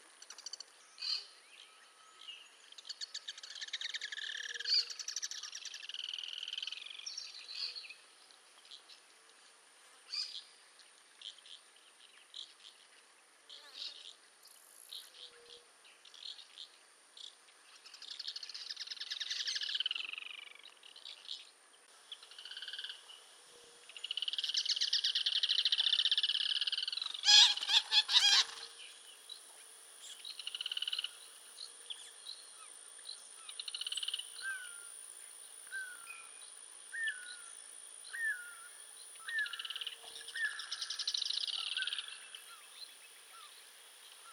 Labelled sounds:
Yellow-chinned Spinetail (Certhiaxis cinnamomeus)